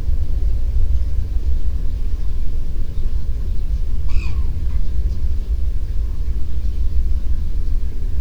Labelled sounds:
Black-headed Gull (Chroicocephalus ridibundus)
- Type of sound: nocturnal flight call
- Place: Copper Lane, Meath, County Meath, Ireland
- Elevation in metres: 90
- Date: 2022-12-16 05:30
- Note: Nocmig recording. Just one call